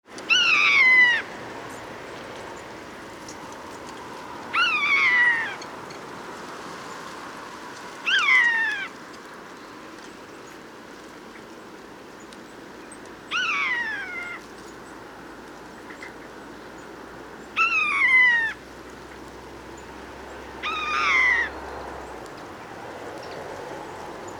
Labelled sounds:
Eurasian Jay (Garrulus glandarius)
- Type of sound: call
- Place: Ottenby, Öland, Sweden
- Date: 2010-10-09 09:14